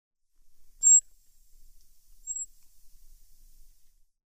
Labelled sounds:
Cinnamon Quail-thrush (Cinclosoma cinnamomeum)
- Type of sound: call
- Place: Birdsville track, South Australia, Australia
- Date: 2023-10-26 07:00